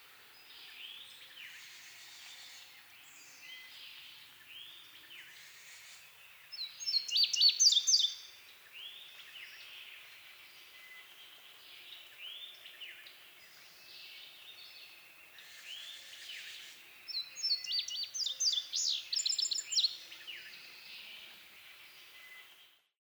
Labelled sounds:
Indigo Bunting (Passerina cyanea)
- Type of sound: song